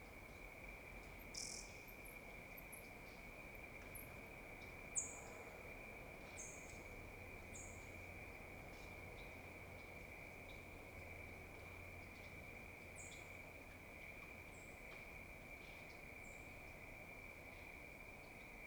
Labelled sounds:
Song Thrush (Turdus philomelos)
- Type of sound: flight call
- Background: short rattle from an unknown species (a bat ?)
- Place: Castelnau-le-Lez, Hérault, Occitanie, France
- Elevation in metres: 40
- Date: 2018-10-12 00:55